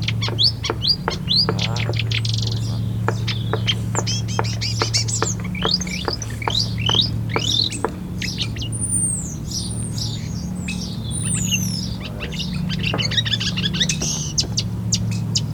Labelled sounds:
Marsh Warbler (Acrocephalus palustris)
- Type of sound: song